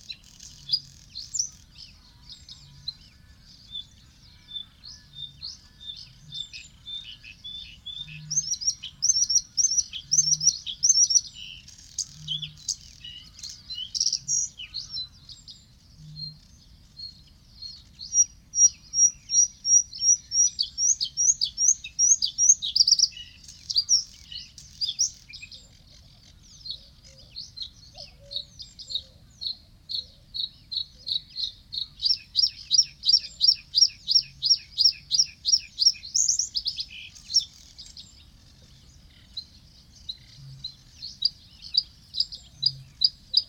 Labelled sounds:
Bluethroat (Luscinia svecica)
- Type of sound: song